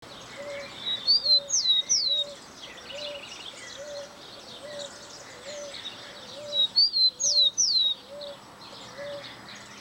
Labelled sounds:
Rufous-collared Sparrow (Zonotrichia capensis)
- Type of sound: song
- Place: Figueiras - Pelotas, Rio Grande do Sul, Brazil
- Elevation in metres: 0
- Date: 2006-11-01 05:39